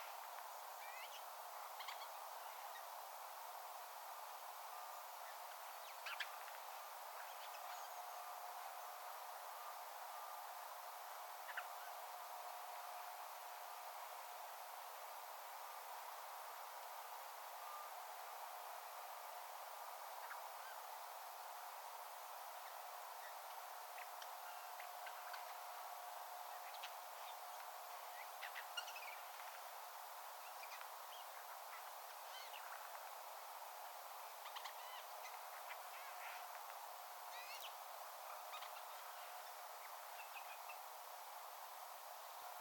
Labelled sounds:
Eurasian Jay (Garrulus glandarius)